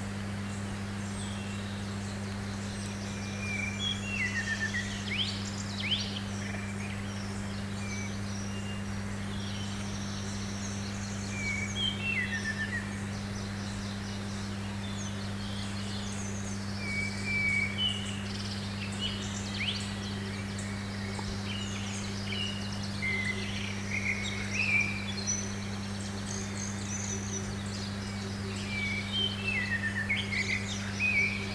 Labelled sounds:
White-throated Rock Thrush (Monticola gularis)
- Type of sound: song